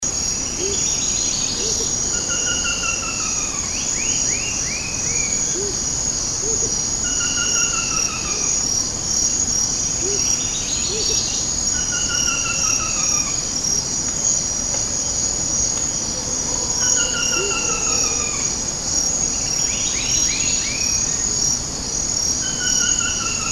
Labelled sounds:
Buff-throated Foliage-gleaner (Automolus ochrolaemus)
- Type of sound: song
- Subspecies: pallidigularis
- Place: Manabí: Reserva Lalo Loor, stream, Ecuador
- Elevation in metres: 75
- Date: 2023-10-24 05:58